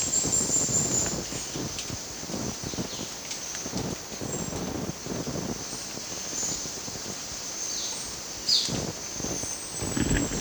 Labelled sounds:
Makira Thrush (Zoothera margaretae)
- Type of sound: song